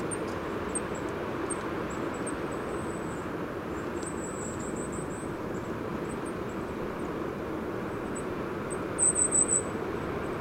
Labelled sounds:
Goldcrest (Regulus regulus)
- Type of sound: call